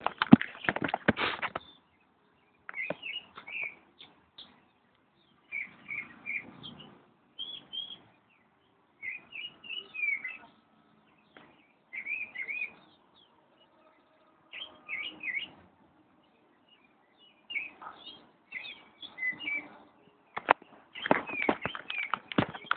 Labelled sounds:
Great Thrush (Turdus fuscater)
- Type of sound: dawnsong
- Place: Chía, Chía, Cundinamarca, Colombia
- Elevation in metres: 2600
- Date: 2015-07-15 05:32